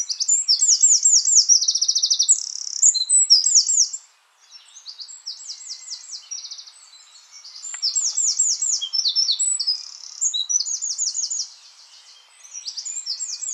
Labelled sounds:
Eurasian Wren (Troglodytes troglodytes)
- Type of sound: song